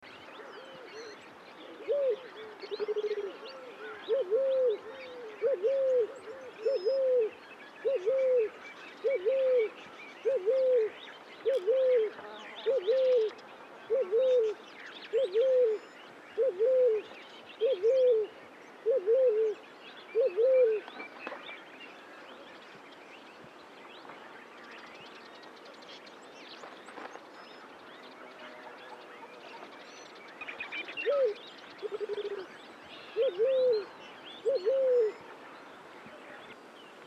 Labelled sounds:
Mourning Collared Dove (Streptopelia decipiens)
- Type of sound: song
- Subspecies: perspicillata
- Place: Tarangire National Park, Tanzania
- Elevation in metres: 1200
- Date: 2017-10-29 09:39